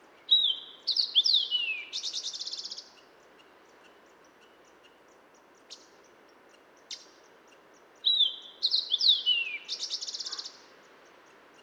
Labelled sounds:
Sooty Fox Sparrow (Passerella unalaschcensis)
- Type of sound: song